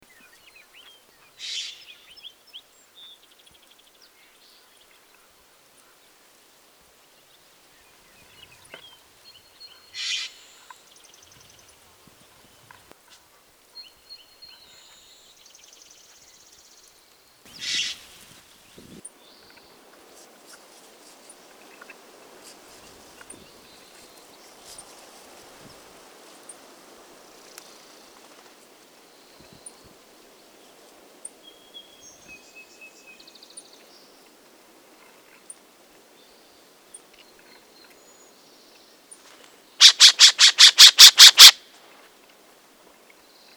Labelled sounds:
Island Scrub Jay (Aphelocoma insularis)
- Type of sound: call, flight call
- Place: Scorpion Canyon, Santa Cruz Island, CA, United States
- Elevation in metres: 50
- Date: 2015-05-04 10:30